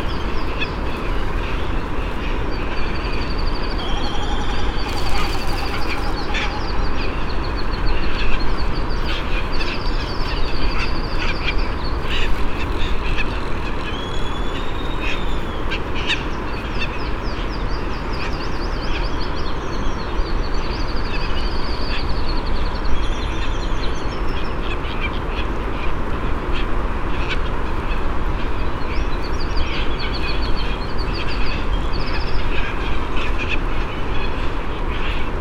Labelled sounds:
Great Frigatebird (Fregata minor)